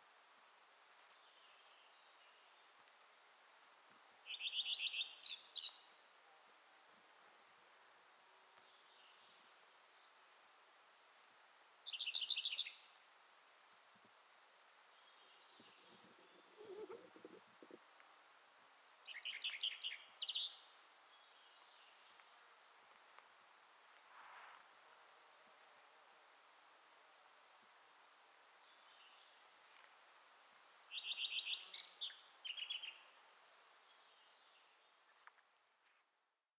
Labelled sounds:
Common Redstart (Phoenicurus phoenicurus)
- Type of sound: song